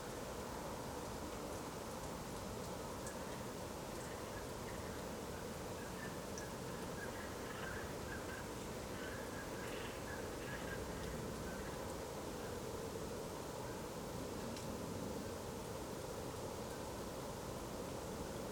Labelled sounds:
Northern Pintail (Anas acuta)
- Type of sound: flight call, nocturnal flight call
- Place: tuin Guus, Laplacestraat Amsterdam, Netherlands
- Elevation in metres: 0
- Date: 2021-03-24 02:17
- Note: This is the non-edited sound. New species for my Amsterdam night list. At first I thought of Common Scoter, but Magnus Robb (after consulting him) wrote it is Northern Pintail. My translation of Magnus' e-mail (in Dutch): "There's a modulation in this sound which Common Scoter doesn't have."